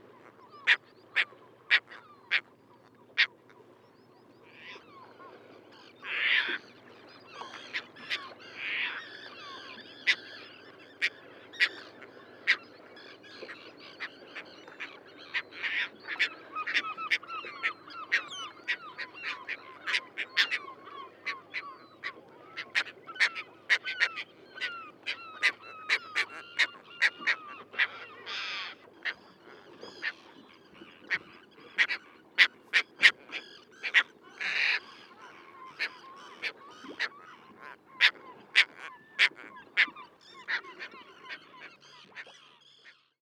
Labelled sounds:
Caspian Tern (Hydroprogne caspia)
- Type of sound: alarm call